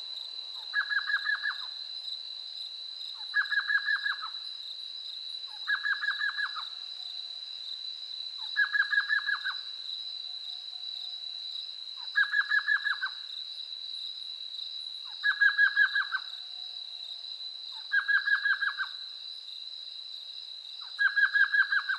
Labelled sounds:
Elf Owl (Micrathene whitneyi)